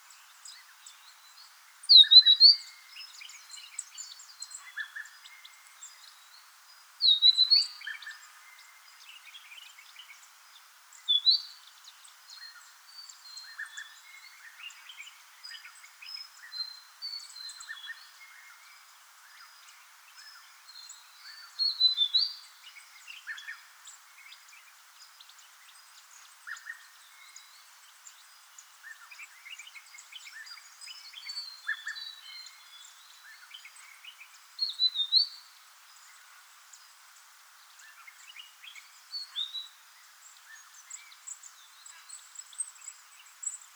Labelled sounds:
Black-throated Bushtit (Aegithalos concinnus)
- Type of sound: call